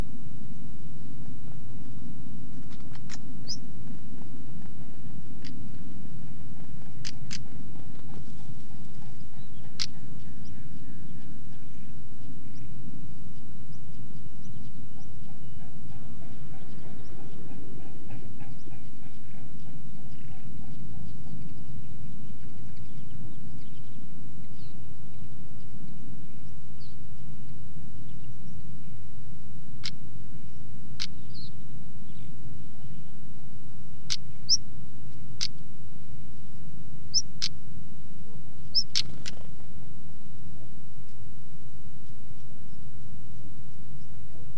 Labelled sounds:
European Stonechat (Saxicola rubicola)
- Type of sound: call
- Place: Carne, Wexford, County Wexford, Ireland
- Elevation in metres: 0
- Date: 2022-10-08 07:30